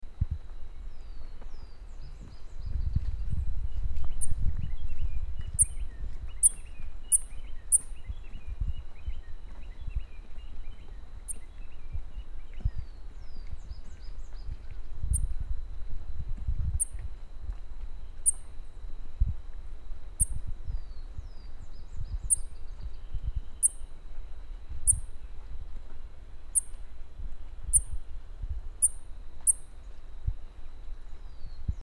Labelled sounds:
Dusky Bush Tanager (Chlorospingus semifuscus)
- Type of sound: call, song
- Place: Near El Cairo, Choco, Colombia
- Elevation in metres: 2200
- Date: 2008-02-15 06:55
- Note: Might this be their song? Early morning, this species was high up and in the open, given its call continuously like this rec. several birds seen like this. Later on, they'd be low and just given their call occasionally